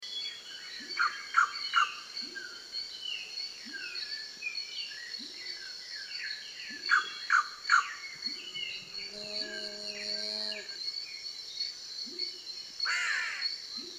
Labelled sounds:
Solitary Cacique (Cacicus solitarius)
- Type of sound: call, song
- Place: Barba Azul Nature Reserve, Beni, Bolivia
- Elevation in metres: 150
- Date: 2021-11-18 05:28